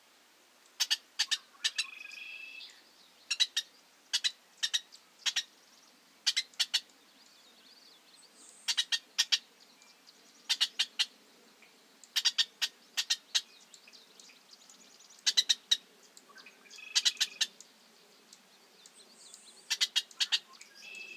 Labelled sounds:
Virginia Rail (Rallus limicola)
- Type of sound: call
- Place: Invermay No. 305 (near Invermay), Division No. 9, Saskatchewan, Canada
- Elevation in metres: 500
- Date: 2015-06-20 06:20